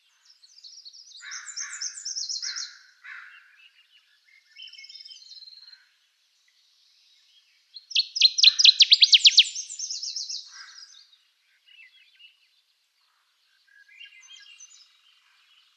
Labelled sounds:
Northern Waterthrush (Parkesia noveboracensis)
- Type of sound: song